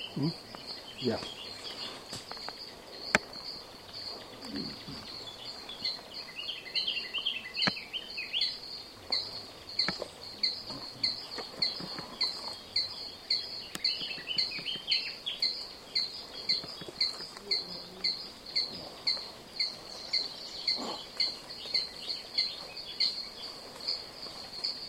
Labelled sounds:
Dark Newtonia (Newtonia amphichroa)
- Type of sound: song